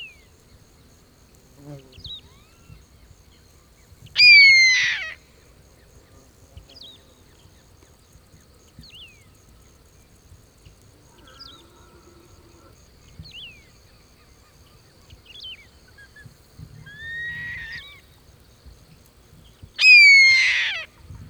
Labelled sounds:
Savanna Hawk (Buteogallus meridionalis)
- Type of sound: call, song
- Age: adult
- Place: Aquidauana, Mato Grosso do Sul, Brazil
- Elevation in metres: 140
- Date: 2023-11-24 07:30